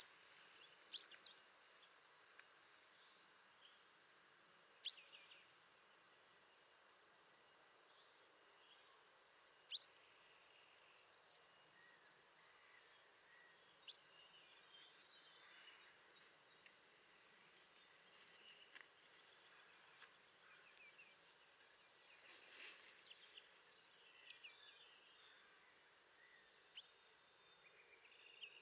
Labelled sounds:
Western Yellow Wagtail (Motacilla flava)
- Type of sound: call
- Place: Observatoire de la Réserve Naturelle de l'Estuaire de la Seine (near Gonfreville-l'Orcher), Seine-Maritime, Normandie, France
- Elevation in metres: 10
- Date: 2022-04-26 19:45